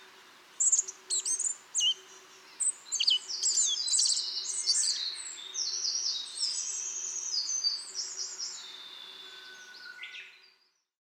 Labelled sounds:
Asian Brown Flycatcher (Muscicapa dauurica)